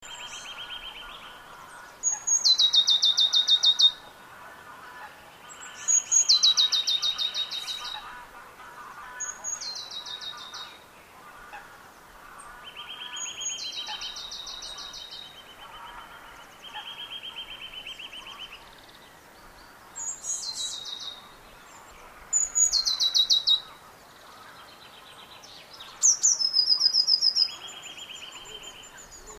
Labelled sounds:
Eurasian Blue Tit (Cyanistes caeruleus)
- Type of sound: Alarm call
- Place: Hjälstaviken, Uppland, Sweden
- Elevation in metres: 100
- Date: 2010-05-09 09:00